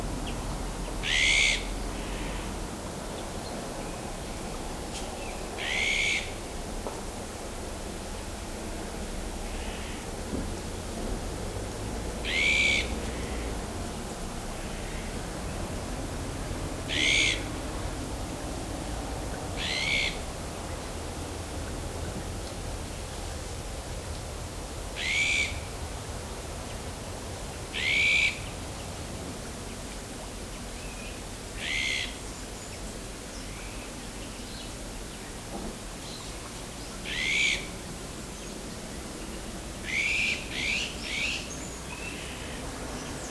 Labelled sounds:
Iberian Magpie (Cyanopica cooki)
- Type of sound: call
- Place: Santiago (near Tavira), Tavira, Faro, Portugal
- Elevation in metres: 10
- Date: 2019-01-14 17:09